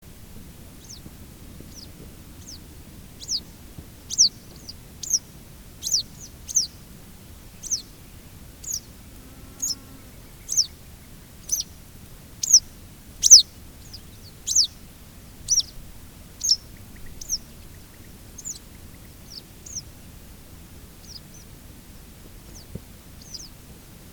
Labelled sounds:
Western Yellow Wagtail (Motacilla flava)
- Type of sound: call
- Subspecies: flava
- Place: Alatyr, Russian Federation
- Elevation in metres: 80
- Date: 2014-06-19 19:00